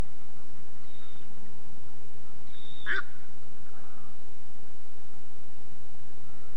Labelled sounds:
Little Egret (Egretta garzetta)
- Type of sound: nocturnal flight call
- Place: Carne, Wexford, County Wexford, Ireland
- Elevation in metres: 0
- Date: 2022-08-05 05:00